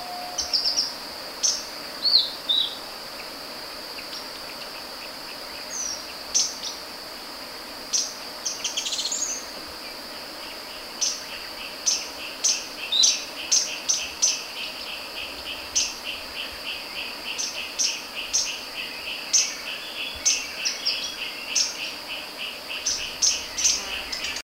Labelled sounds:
White-bellied Crested Flycatcher (Elminia albiventris)